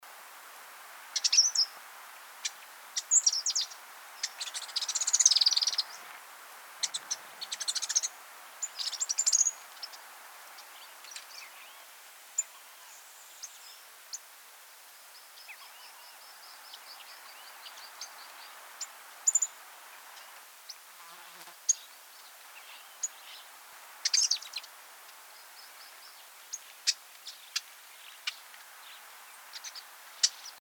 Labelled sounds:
Dusky Sunbird (Cinnyris fuscus)
- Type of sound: call, song
- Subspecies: fuscus
- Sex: male
- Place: c35km from R355 on rd into Tankwa Karoo NP, Breede River DC, Cape Winelands, Western Cape, South Africa
- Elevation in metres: 400
- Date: 2019-10-23 08:24